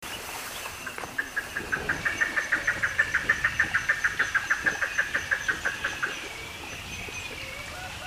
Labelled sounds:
White-browed Coucal (Centropus superciliosus)
- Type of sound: alarm call
- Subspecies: loandae
- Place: Kavirondo Escarpment, Kenya
- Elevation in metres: 1400
- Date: 2012-02-19 08:30